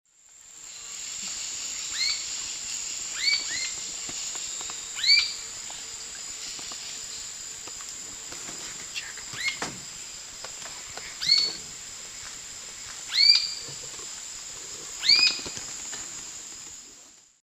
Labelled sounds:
White-chinned Jacamar (Galbula tombacea)
- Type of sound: call
- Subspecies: tombacea
- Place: Sucumbíos: Imuyacocha (Lagartococha), Ecuador
- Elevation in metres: 190